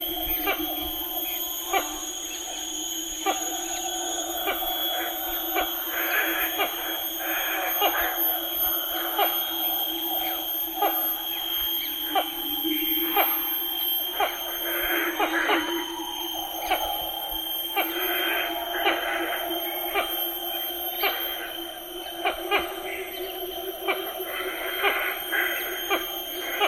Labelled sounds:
Wrinkled Hornbill (Rhabdotorrhinus corrugatus)
- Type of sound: call
- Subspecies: rugosus
- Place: Taman Negara, Sungai Relau, Merapoh, Pahang, Malaysia
- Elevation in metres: 180
- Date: 2014-08-03 10:30